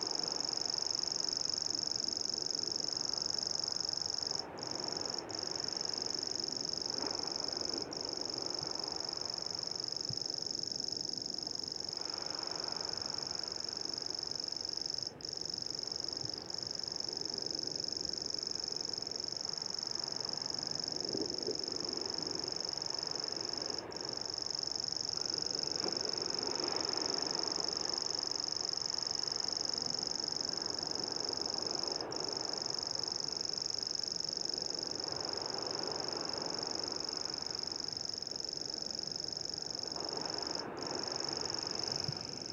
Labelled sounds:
Common Grasshopper Warbler (Locustella naevia)
- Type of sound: song